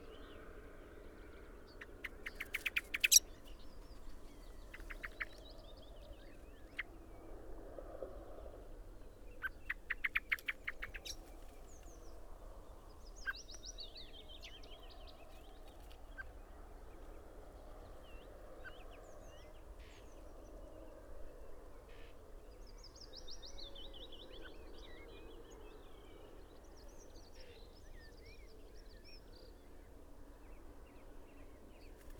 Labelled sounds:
Common Blackbird (Turdus merula)
- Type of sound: alarm call, call
- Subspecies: merula
- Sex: male
- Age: adult
- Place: Ryedale District, (near Helperthorpe), North Yorkshire, England, United Kingdom
- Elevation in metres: 90
- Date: 2020-05-12 07:02